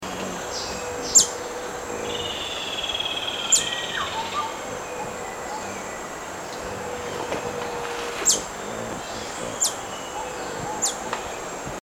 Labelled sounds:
Stripe-throated Hermit (Phaethornis striigularis)
- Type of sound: flight call
- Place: Puntarenas, Costa Rica
- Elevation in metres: 260
- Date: 2019-07-26 06:30